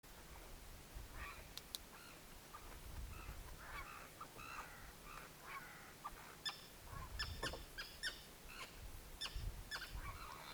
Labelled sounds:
Common Tern (Sterna hirundo)
- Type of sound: call
- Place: Vorotynsky District, Nizhny Novgorod Oblast, Russian Federation
- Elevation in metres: 60
- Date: 2020-08-03 06:00